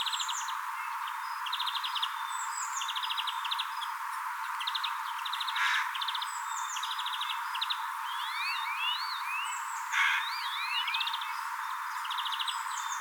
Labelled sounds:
European Greenfinch (Chloris chloris)